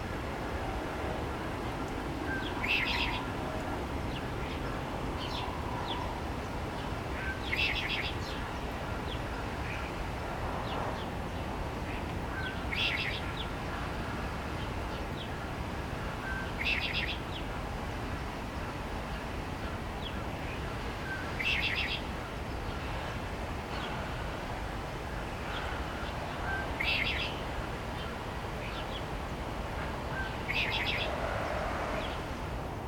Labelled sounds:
Red-winged Blackbird (Agelaius phoeniceus)